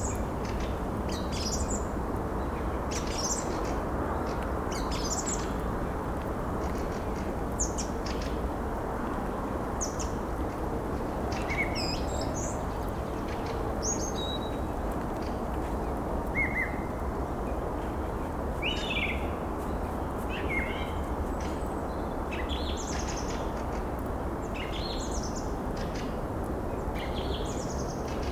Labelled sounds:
Song Thrush (Turdus philomelos)